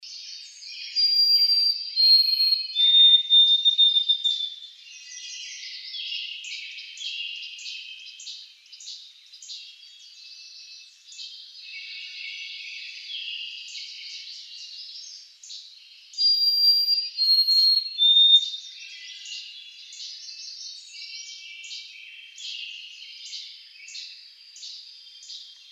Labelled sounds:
White-throated Sparrow (Zonotrichia albicollis)
- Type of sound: song
- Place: Beatton Provincial Park, British Columbia, Canada
- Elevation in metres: 700
- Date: 2014-06-18 03:58